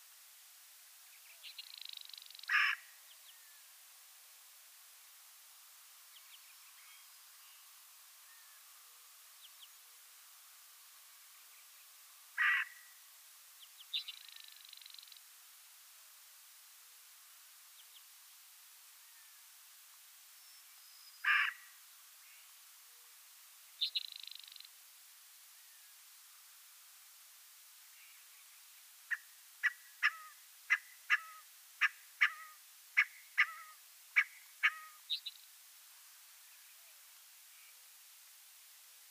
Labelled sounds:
Scaled Quail (Callipepla squamata)